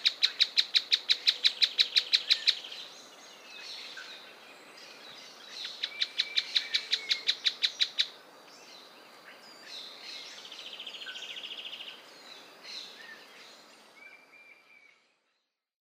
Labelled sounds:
Mouse-colored Tapaculo (Scytalopus speluncae)
- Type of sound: song